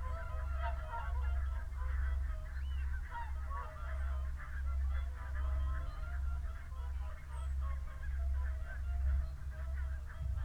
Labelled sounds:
Barnacle Goose (Branta leucopsis)